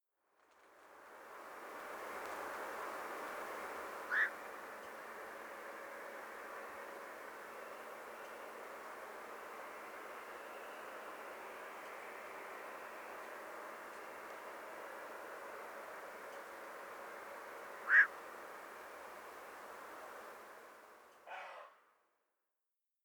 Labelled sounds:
Black-crowned Night Heron (Nycticorax nycticorax)
- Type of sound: nocturnal flight call
- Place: Poznań, Poznań, Wielkopolskie, Poland
- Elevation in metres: 70
- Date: 2020-06-27 02:15
- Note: High Pass Filter (12dB/1000Hz)